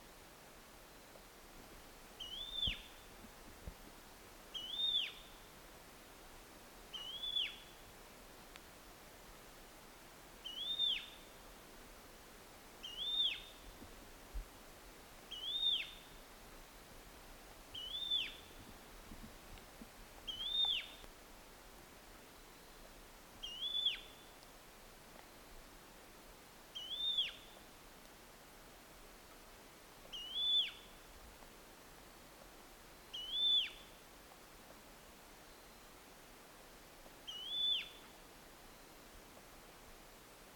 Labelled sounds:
Stripe-backed Antbird (Myrmorchilus strigilatus)
- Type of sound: call
- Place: Lagunillas, Cordillera, Santa Cruz Department, Bolivia
- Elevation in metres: 1000
- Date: 2022-06-02 17:48
- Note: natural song/call